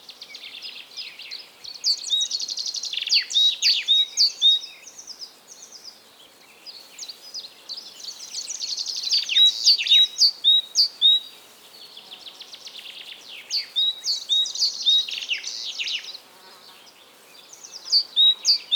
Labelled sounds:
Great Tit (Parus major)
- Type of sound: song